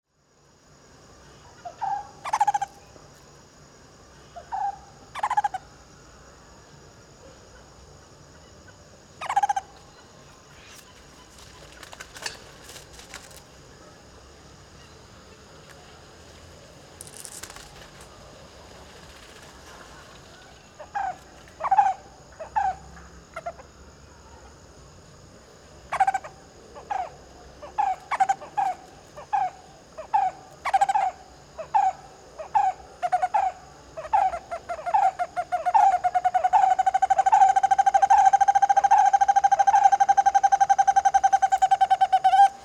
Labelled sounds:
Brown-headed Barbet (Psilopogon zeylanicus)
- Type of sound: call, song
- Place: Wildlife Institute of India Campus, Uttarakhand, India
- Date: 2019-04-11 18:07